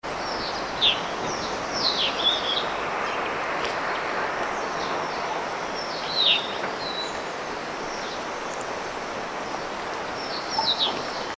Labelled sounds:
Yellow-cheeked Tit (Machlolophus spilonotus)
- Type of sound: call
- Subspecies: spilonotus
- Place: Zhemgang, Bhutan
- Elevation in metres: 1900
- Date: 2012-11-11 10:30